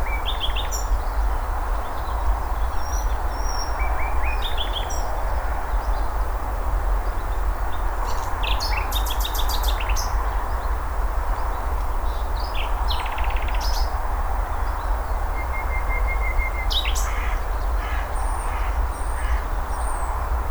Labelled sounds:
Common Nightingale (Luscinia megarhynchos)
- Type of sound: song